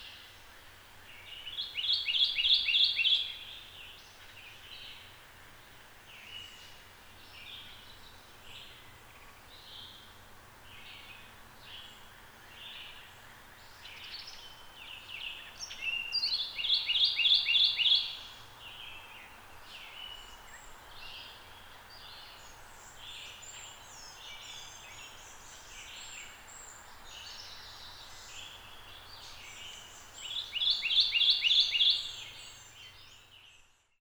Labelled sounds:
Kentucky Warbler (Geothlypis formosa)
- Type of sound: song